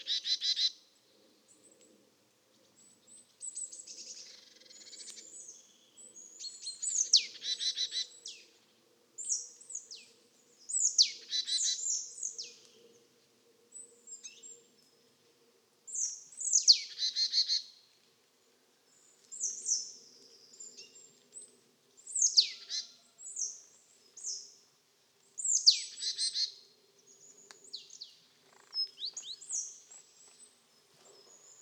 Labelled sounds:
Marsh Tit (Poecile palustris)